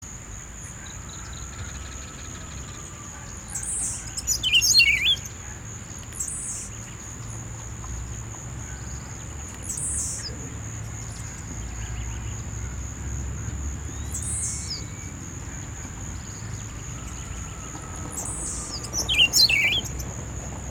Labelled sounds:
Buff-throated Saltator (Saltator maximus)
- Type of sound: song
- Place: Monteverde, Provincia de Guanacaste, Costa Rica
- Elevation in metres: 1600
- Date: 2017-01-13 06:00